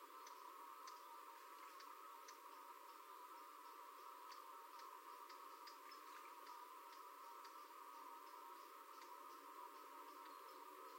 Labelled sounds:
Eurasian Blackcap (Sylvia atricapilla)